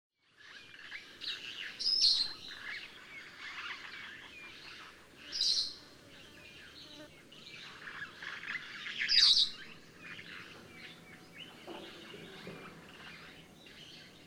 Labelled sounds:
Senegal Parrot (Poicephalus senegalus)
- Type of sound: call
- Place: Janjanbureh, Janjanbureh, Central River, Gambia
- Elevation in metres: 10
- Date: 2018-06-23 10:30